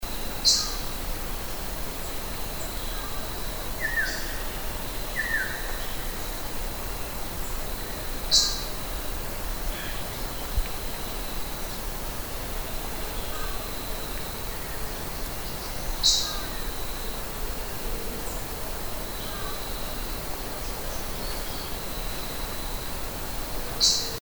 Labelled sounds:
Lesser Melampitta (Melampitta lugubris)
- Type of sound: call
- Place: Indonesia Garden House, Arfak Mountains, Papua, Indonesia
- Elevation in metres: 1800
- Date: 2008-08-18